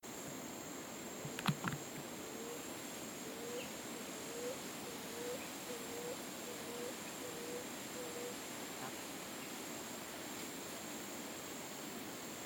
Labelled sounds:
Pacific Emerald Dove (Chalcophaps longirostris)
- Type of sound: call
- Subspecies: sandwichensis
- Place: Forest between Cook's Bay and Port Narvin, Vanuatu
- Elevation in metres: 180
- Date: 2020-12-14 17:40